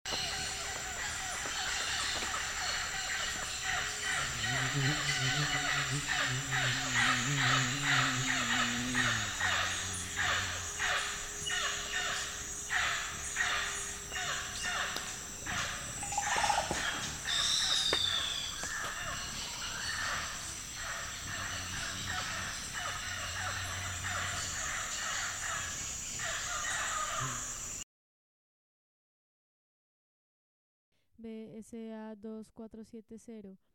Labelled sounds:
Southern Mealy Amazon (Amazona farinosa)